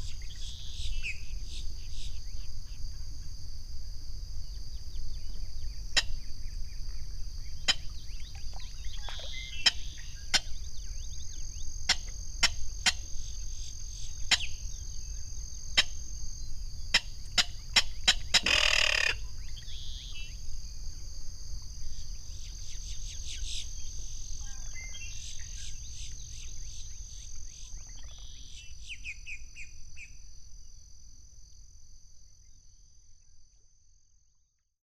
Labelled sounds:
King Rail (Rallus elegans)
- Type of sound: call